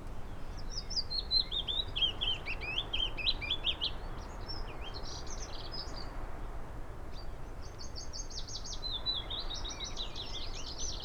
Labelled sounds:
Willow Warbler (Phylloscopus trochilus)
- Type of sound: song